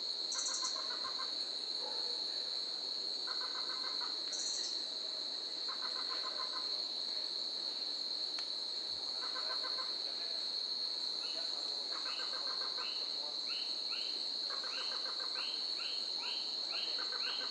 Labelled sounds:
Red-legged Crake (Rallina fasciata)